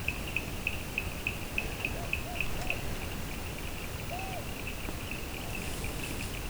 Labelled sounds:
Rufous-banded Owl (Strix albitarsis)
- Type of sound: song
- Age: adult
- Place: Calacali (near Quito), Metropolitan District of Quito, Pichincha, Ecuador
- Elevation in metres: 2500
- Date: 2023-02-15 05:10
- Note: Not modified. Forest along the road on a mountainside. Same bird as on XC857777 and XC857775